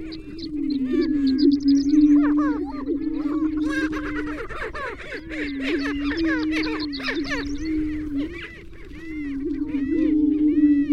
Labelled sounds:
Greater Prairie Chicken (Tympanuchus cupido)
- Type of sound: display